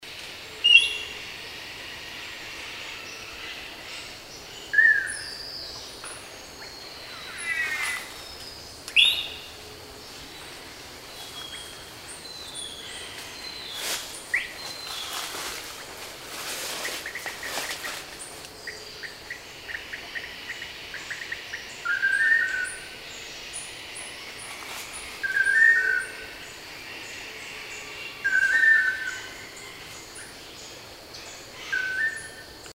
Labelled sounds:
Long-tailed Manakin (Chiroxiphia linearis)
- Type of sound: call, song
- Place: Finca Patracinio, Retalhuleu, Guatemala
- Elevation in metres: 750
- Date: 2013-03-05 10:00
- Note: Two birds on a lek in primary forest